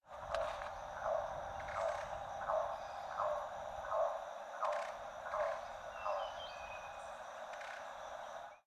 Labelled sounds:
Golden-collared Toucanet (Selenidera reinwardtii)
- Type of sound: song
- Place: Tarapoto tunnel road, San Martín, Peru
- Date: 2008-01-03 10:25
- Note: ID certainty 100%. (Archiv. tape 525 side A track 135 seq. A)